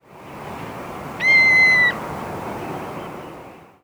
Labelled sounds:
Grey Plover (Pluvialis squatarola)
- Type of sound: call
- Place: Bottle Beach, Grays Harbor County, Washington, United States
- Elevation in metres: 0
- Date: 2018-12-15 16:00